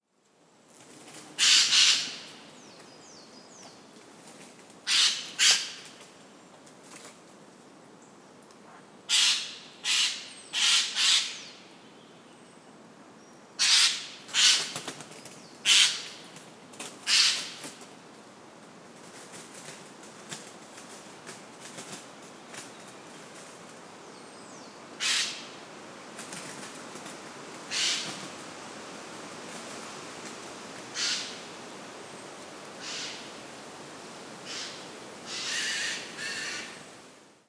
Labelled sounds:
Eurasian Jay (Garrulus glandarius)
- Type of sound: call
- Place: Saint-Martin-Lys, Aude, Occitanie, France
- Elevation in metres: 850
- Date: 2020-07-05 10:40